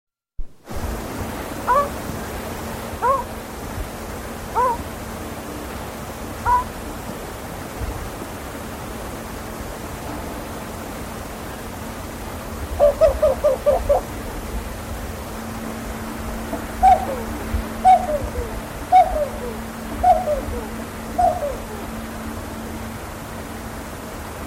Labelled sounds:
White-throated Tapaculo (Scelorchilus albicollis)
- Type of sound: song
- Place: PN La Campana, Chile
- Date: 2003-07-02
- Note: response to playback. three song types. score for last